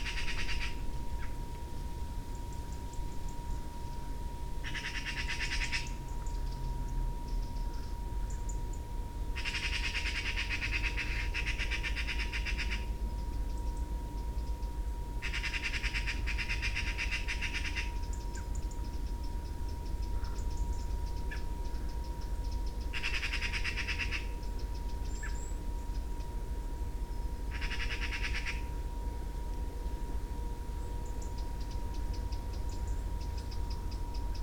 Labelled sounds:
Eurasian Magpie (Pica pica)
- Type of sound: call